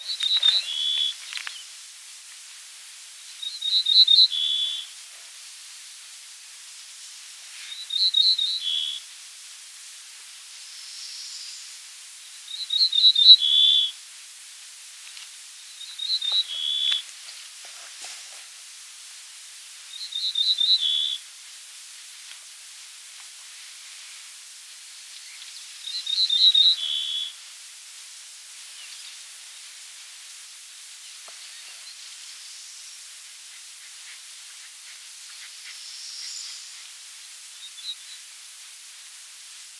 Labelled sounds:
Ortolan Bunting (Emberiza hortulana)
- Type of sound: song
- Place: Aumelas, Hérault, Occitanie, France
- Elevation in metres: 200
- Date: 2017-04-22 15:00